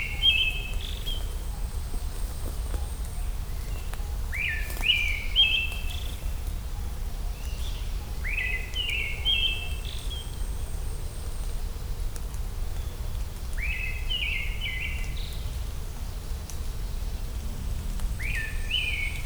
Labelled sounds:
Pale Thrush (Turdus pallidus)
- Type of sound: song